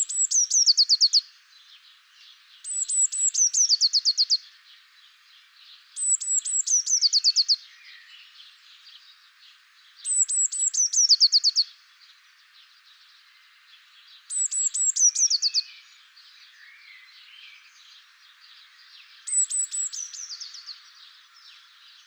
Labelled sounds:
Eurasian Blue Tit (Cyanistes caeruleus)
- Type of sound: call